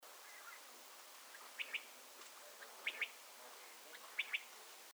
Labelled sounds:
Common Quail (Coturnix coturnix)
- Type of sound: call, flight call, song
- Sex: male
- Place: Mortel, Mook en Middelaar, Limburg, Netherlands
- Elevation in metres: 20
- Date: 2019-05-30 01:27